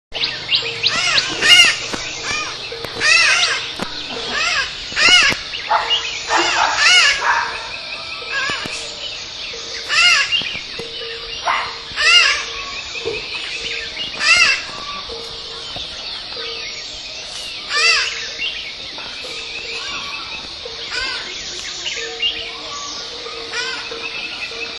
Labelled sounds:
Lord Derby's Parakeet (Psittacula derbiana)
- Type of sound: call
- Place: China-
- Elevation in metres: 950
- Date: 2013-06-01